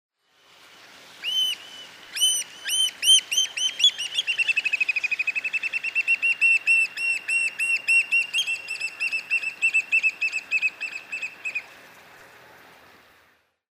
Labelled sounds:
Black Oystercatcher (Haematopus bachmani)
- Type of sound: flight call
- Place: Dana Point Harbor, Orange County, California, United States
- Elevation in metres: 0
- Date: 2015-04-09 14:21
- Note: pair coming in to land nearby